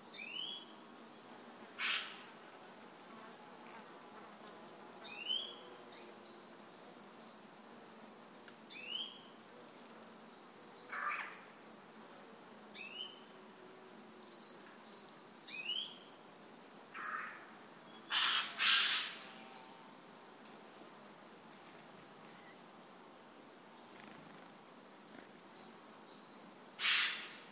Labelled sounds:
Eurasian Jay (Garrulus glandarius)
- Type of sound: call